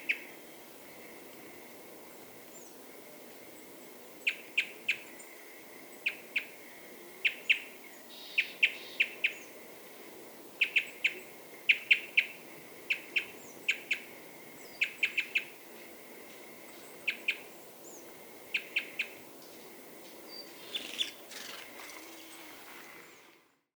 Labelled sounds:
Parrot Crossbill (Loxia pytyopsittacus)
- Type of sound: call